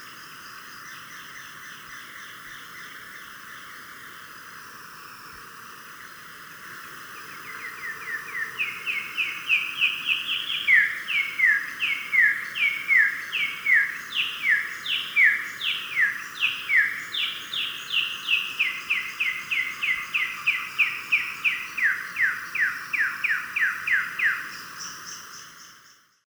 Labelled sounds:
Olive Tanager (Chlorothraupis frenata)
- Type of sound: dawn song